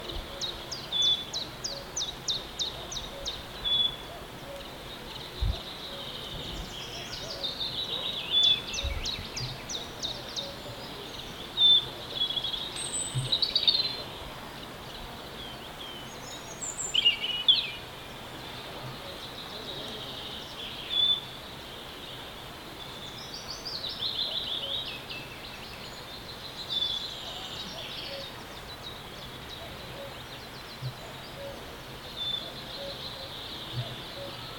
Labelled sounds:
Wood Warbler (Phylloscopus sibilatrix)
- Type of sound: call
- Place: Allerdale District (near Buttermere), Cumbria, England, United Kingdom
- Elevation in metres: 140
- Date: 2023-05-30 10:07
- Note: In Burtness Wood, Buttermere